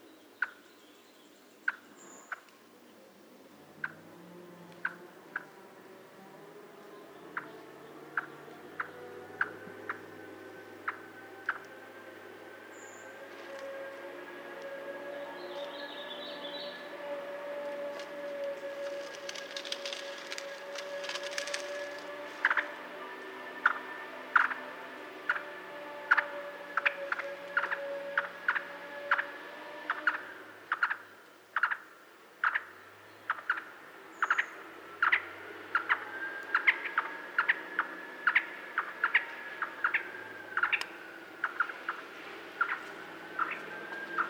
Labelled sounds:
Mountain Trogon (Trogon mexicanus)
- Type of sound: call, interaction calls
- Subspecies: clarus
- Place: Mesa de Arturo area, above Urique, Chihuahua, Mexico
- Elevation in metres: 2100
- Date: 2013-08-13 07:53